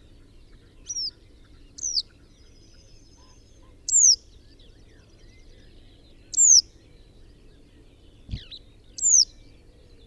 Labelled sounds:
Western Yellow Wagtail (Motacilla flava)